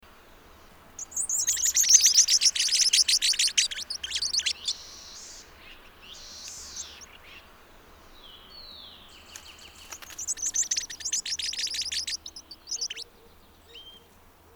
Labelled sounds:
Rusty-bellied Brushfinch (Atlapetes nationi)
- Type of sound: call
- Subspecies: brunneiceps
- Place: Nazca-Cuzco Highway, 11km east of Puquio, Ayacucho, Peru
- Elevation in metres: 3450
- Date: 2011-03-29 14:00
- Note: natural vocalization; pair excitement calls from when one bird flew into the bush where the other was perched. These calls were notably quieter in this species than most Atlapetes I've heard